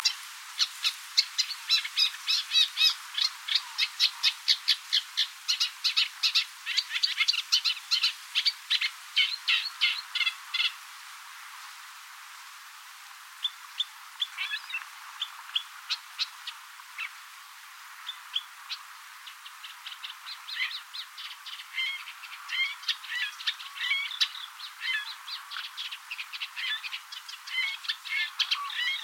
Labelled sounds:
Eurasian Reed Warbler (Acrocephalus scirpaceus)
- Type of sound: song
- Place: Chablais de Cudrefin, Switzerland
- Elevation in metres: 420
- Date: 2014-06-26 11:00